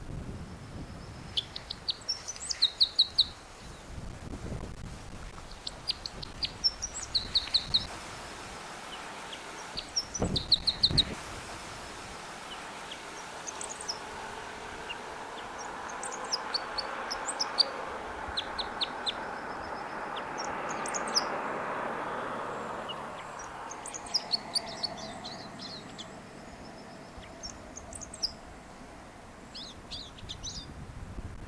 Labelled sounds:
Red Crossbill (Loxia curvirostra)